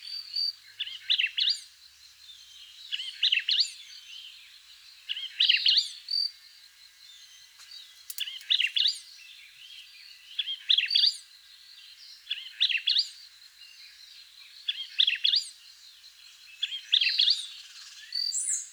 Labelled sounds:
Slaty Vireo (Vireo brevipennis)
- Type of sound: song